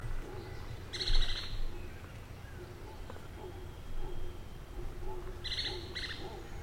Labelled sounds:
Bright-rumped Attila (Attila spadiceus)
- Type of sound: song
- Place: Barro Colorado Nature Monument, Colón, Panama
- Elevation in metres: 60
- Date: 2015-04-06 07:30
- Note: In 60 year-old secondary forest